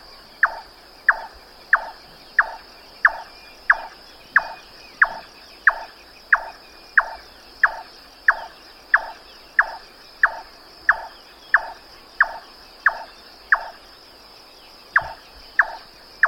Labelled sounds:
Large-tailed Nightjar (Caprimulgus macrurus)
- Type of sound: song